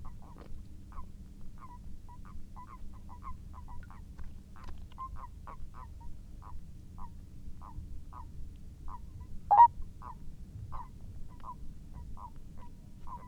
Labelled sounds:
Common Toad (Bufo bufo)
- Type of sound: advertisement call